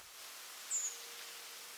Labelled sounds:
Redwing (Turdus iliacus)
- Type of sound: nocturnal flight call
- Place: Augan, Morbihan, Bretagne, France
- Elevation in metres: 90
- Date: 2020-04-01 22:30